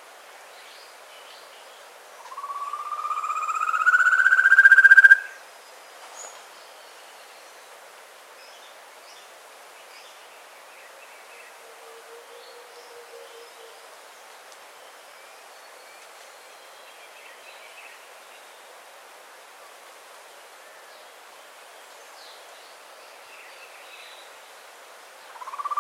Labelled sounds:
Rufous-tailed Antthrush (Chamaeza ruficauda)
- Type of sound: song